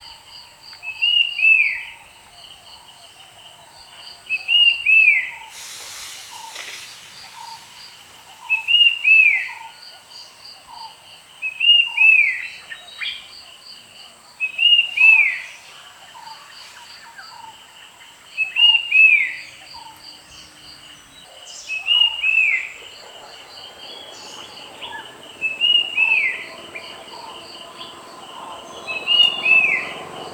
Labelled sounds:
Brown-capped Babbler (Pellorneum fuscocapillus)
- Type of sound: song
- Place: Sigiriya hotel, Sri Lanka
- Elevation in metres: 200
- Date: 2012-01-04 07:30